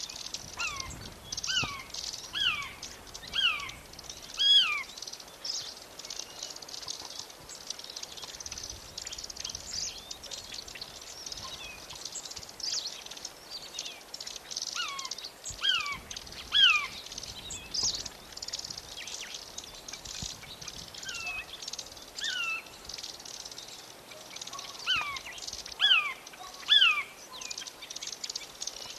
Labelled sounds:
Shikra (Accipiter badius)
- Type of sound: call
- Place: Shahrud, Semnan Province, Iran
- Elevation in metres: 1400
- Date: 2019-05-01 10:30